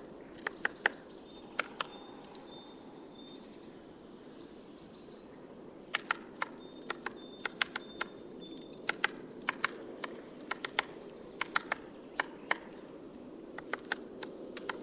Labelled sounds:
White-backed Woodpecker (Dendrocopos leucotos)
- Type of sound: feeding